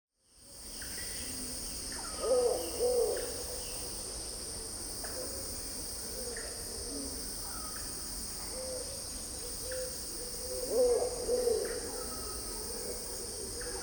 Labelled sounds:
Wompoo Fruit Dove (Ptilinopus magnificus)
- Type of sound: song
- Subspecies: puella
- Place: near Marandan Weser, Batanta, Indonesia
- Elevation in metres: 30
- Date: 2019-08-26 15:30